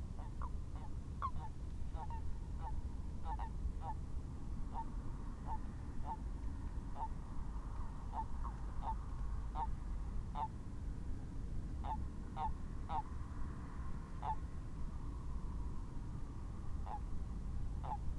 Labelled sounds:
Common Toad (Bufo bufo)
- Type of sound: advertisement call